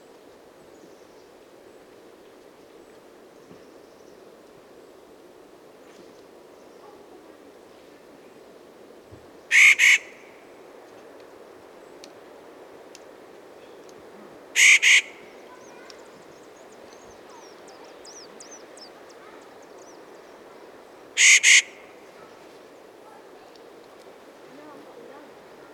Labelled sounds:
Clark's Nutcracker (Nucifraga columbiana)
- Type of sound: call